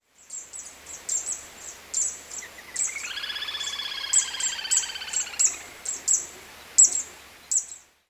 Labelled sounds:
Little Grebe (Tachybaptus ruficollis)
- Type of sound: song
- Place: Marjal dels Moros (Sagunt), Valencia, Comunidad Valenciana, Spain
- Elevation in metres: 0
- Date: 2020-06-26 12:39
- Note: Entorno compuesto por laguna con vegetación palustre y Tamarix